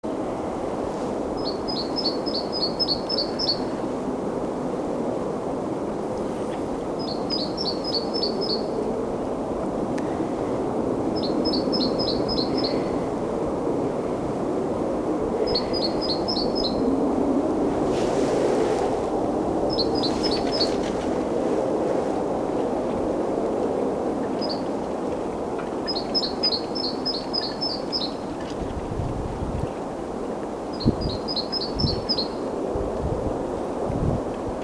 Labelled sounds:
Great Tit (Parus major)
- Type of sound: song
- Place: Cheboksarskiy rayon, Chuvashia, Russian Federation
- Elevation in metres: 120
- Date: 2017-03-16 09:30